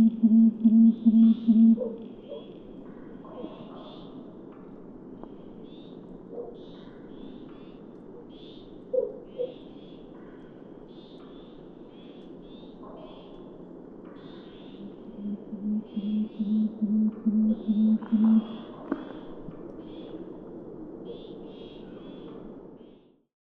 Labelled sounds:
Tawny Frogmouth (Podargus strigoides)
- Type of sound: song